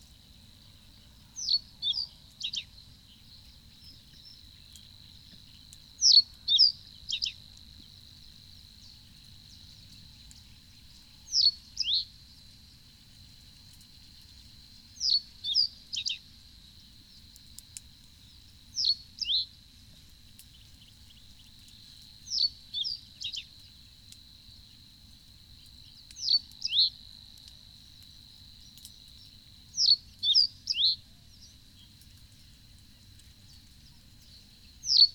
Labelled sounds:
Common Reed Bunting (Emberiza schoeniclus)
- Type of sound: song